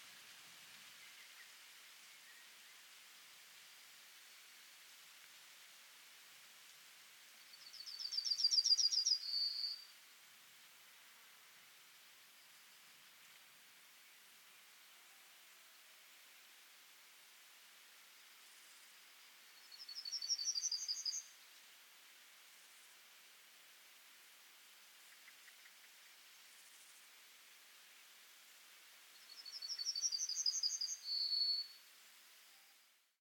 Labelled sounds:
Yellowhammer (Emberiza citrinella)
- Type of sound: song